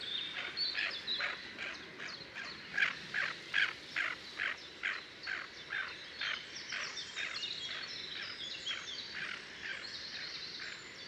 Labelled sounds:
Tufted Duck (Aythya fuligula)
- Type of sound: flight call
- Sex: female, male
- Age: adult
- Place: Arrondissement de Mons (near Hensies), Hainaut, Wallonia, Belgium
- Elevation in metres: 20
- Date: 2023-05-14 07:00
- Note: Call of a couple in flight. +6dB